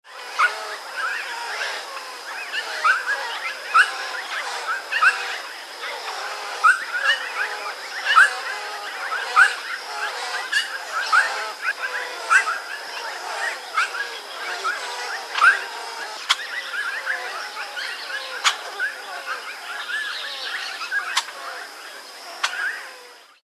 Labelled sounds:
Crested Oropendola (Psarocolius decumanus)
- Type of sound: song
- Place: Acambuco, Tartagal, Salta, Argentina
- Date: 2005-09-30